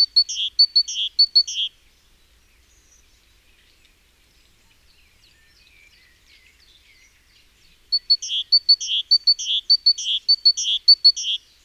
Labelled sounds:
Great Tit (Parus major)
- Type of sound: song